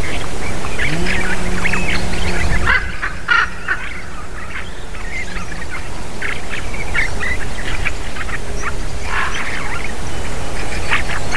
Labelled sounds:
Fieldfare (Turdus pilaris)
- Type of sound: song